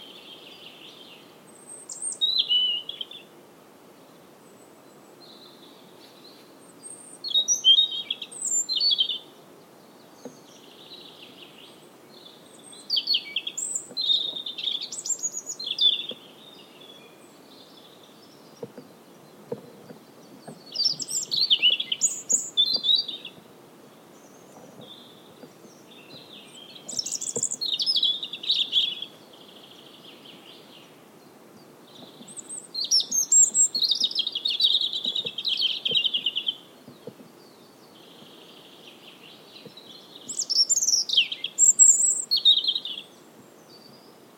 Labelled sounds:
European Robin (Erithacus rubecula)
- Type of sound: song